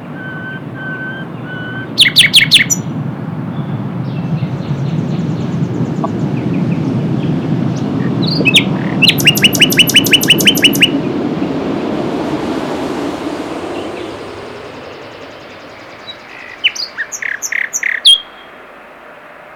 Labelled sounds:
Common Nightingale (Luscinia megarhynchos)
- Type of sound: song